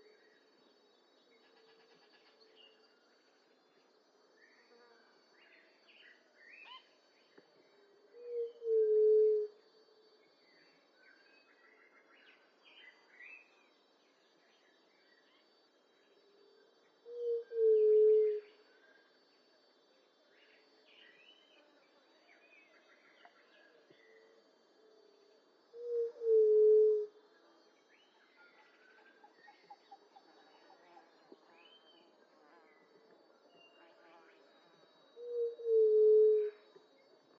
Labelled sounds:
White-tipped Dove (Leptotila verreauxi)
- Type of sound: song